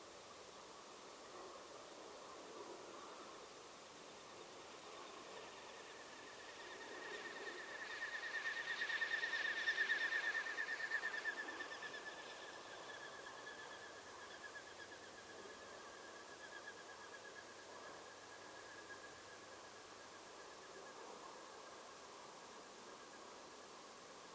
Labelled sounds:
Common Goldeneye (Bucephala clangula)
- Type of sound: flight call, nocturnal flight call
- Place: Tjele, Viborg Municipality, Central Denmark Region, Denmark
- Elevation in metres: 10
- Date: 2021-12-17 00:00